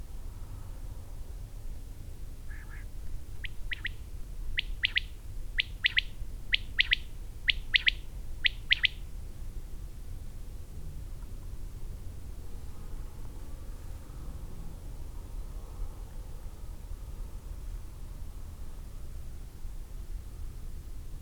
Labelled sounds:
Common Quail (Coturnix coturnix)
- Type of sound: song
- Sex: male
- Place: Ryedale District (near Helperthorpe), North Yorkshire, England, United Kingdom
- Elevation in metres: 80
- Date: 2011-06-03 22:18